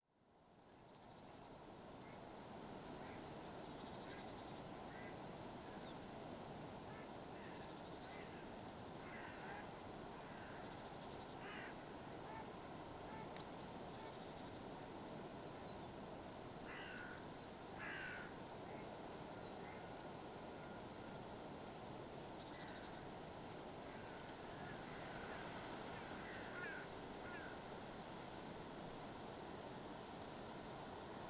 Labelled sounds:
Rustic Bunting (Emberiza rustica)
- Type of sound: call, flight call
- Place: Hällögern; Västerbotten, Sweden
- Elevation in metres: 0
- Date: 2022-09-03 06:00
- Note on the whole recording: Calls from briefly staging diurnal migrant